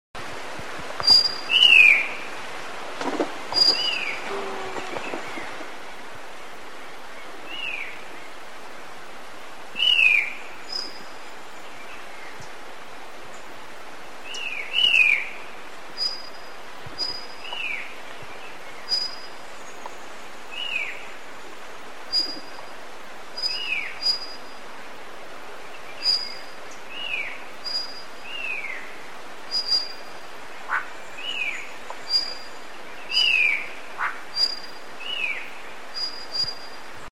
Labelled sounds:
Black-collared Jay (Cyanolyca armillata)
- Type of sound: call
- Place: R. N. Rio Blanco, Caldas, Colombia
- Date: 1997-10-08 00:00
- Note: score for long series of calls